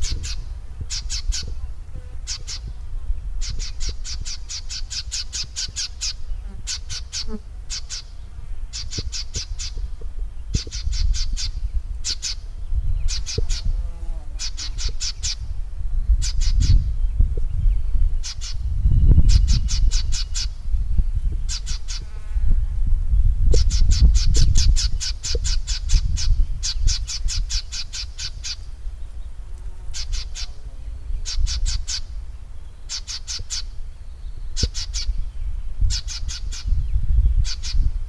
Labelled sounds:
Trilling Cisticola (Cisticola woosnami)
- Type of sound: call
- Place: Mutinondo Wilderness area, Northern Province, Zambia
- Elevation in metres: 1500
- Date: 2016-03-27 10:30